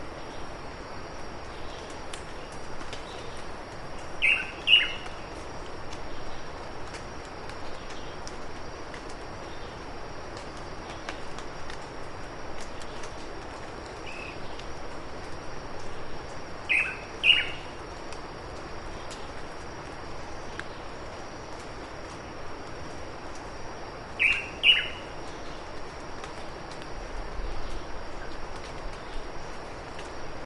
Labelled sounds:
Blue Manakin (Chiroxiphia caudata)
- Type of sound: song